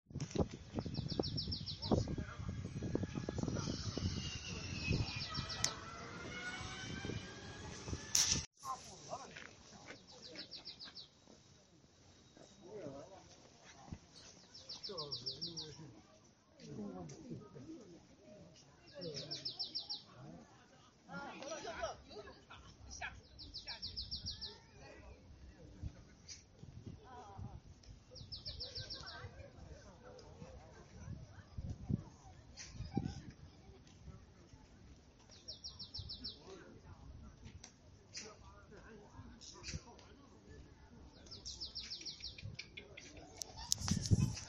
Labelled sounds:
Marsh Tit (Poecile palustris)
- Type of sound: song
- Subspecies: hellmayri
- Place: 朝阳公园, China
- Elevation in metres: 40
- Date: 2019-02-09 15:30
- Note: A group of Marsh Tits singing next to a main road. Poor quality with a lot of noise due to the large number of passersby